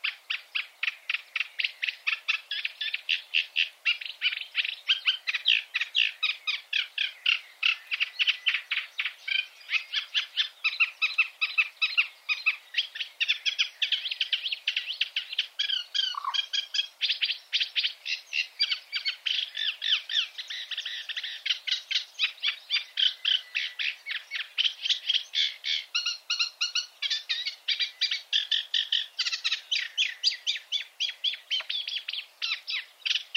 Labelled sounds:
Eurasian Reed Warbler (Acrocephalus scirpaceus)
- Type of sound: song